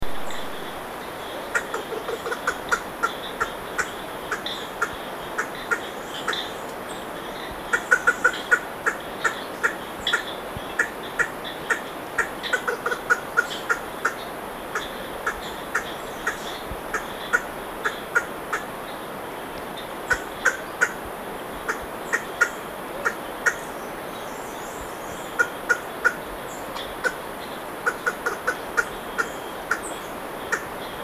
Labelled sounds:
Andean Motmot (Momotus aequatorialis)
- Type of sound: display?
- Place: Peru Rocotal, Cusco, Peru
- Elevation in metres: 2200
- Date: 2009-11-22 10:30